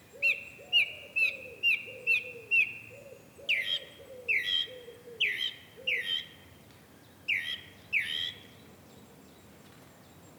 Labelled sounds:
Song Thrush (Turdus philomelos)
- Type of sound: song